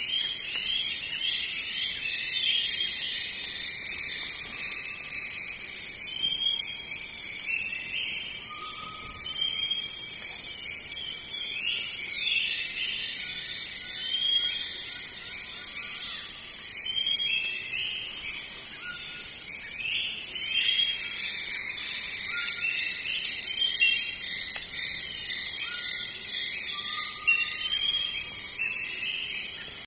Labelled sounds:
Tawny-crowned Greenlet (Tunchiornis ochraceiceps)
- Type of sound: song